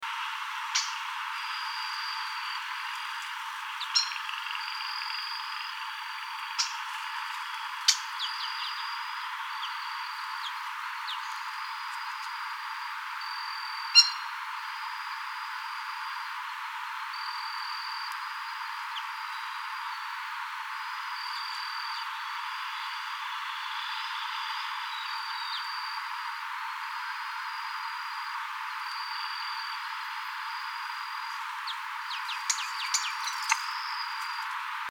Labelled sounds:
Brown-capped Fantail (Rhipidura diluta)
- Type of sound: call, song
- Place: South of Ruteng, Flores, Indonesia
- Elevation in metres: 1800
- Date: 2012-08-13 10:30
- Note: Quite common in wetter evergreen forest on Flores